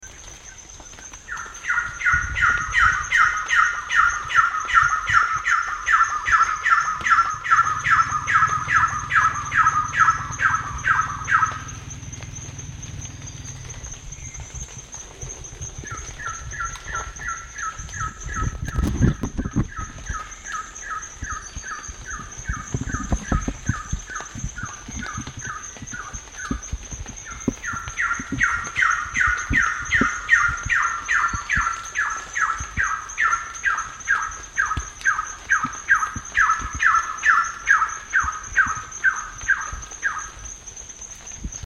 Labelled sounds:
Black-breasted Wood Quail (Odontophorus leucolaemus)
- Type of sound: call
- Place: Omar Torrijos N.P, (El Cope), Cocle Province, Panama
- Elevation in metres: 700
- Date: 2007-06-20 7:00
- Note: Possibly the first documented record of this species for Cocle Province